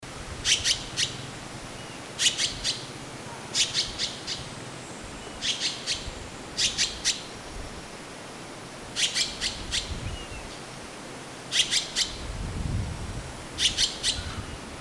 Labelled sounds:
Taiwan Blue Magpie (Urocissa caerulea)
- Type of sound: call
- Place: Huisan Forest Reserve, Taiwan
- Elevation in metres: 1200
- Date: 2009-04-22 11:00